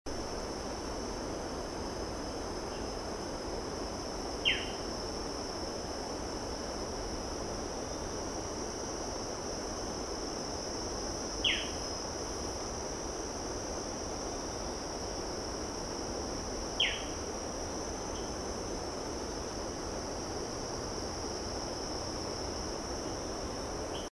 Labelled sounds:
Yungas Manakin (Chiroxiphia boliviana)
- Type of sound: song
- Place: San Pedro (i.e. Cock of the Rock Lodge), Manu Road (1500-1700), Peru
- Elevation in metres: 1200
- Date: 2011-11-11 08:00